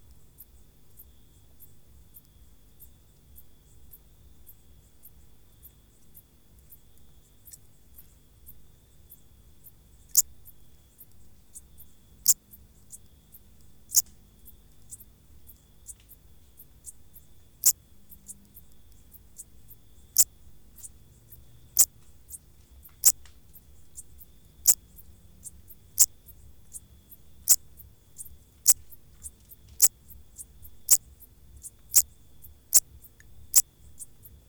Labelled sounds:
Epirus Marbled Bush-cricket (Eupholidoptera epirotica)
- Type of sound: calling song